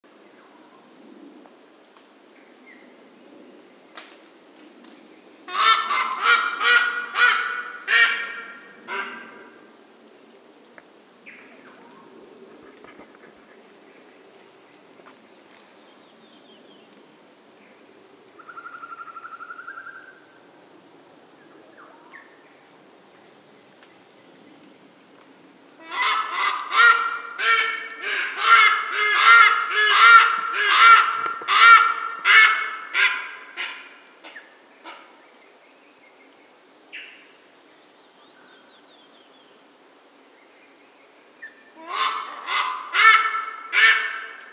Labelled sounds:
Black-billed Brushturkey (Talegalla fuscirostris)
- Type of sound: call
- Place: Varirata National Park, National Capital District, Papua New Guinea
- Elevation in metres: 850
- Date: 2016-09-05 09:21